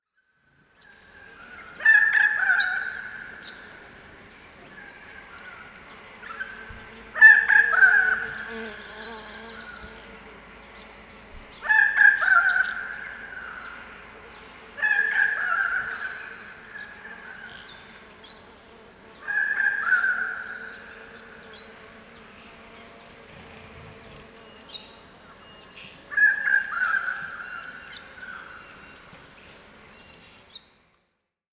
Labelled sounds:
Pied Currawong (Strepera graculina)
- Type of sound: song
- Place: Warrumbungle National Park, New South Wales, Australia
- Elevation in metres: 460
- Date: 2015-03-31 17:00